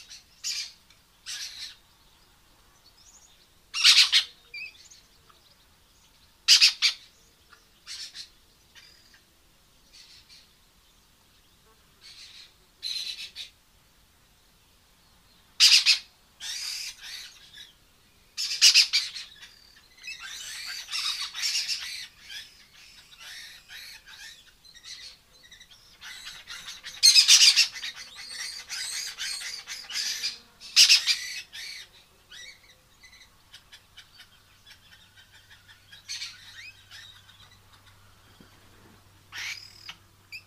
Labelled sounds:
Lesser Kestrel (Falco naumanni)